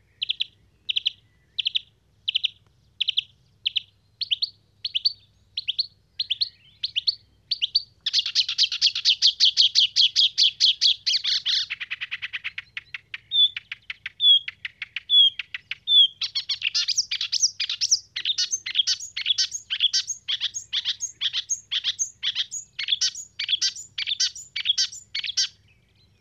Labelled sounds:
Marsh Warbler (Acrocephalus palustris)
- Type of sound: song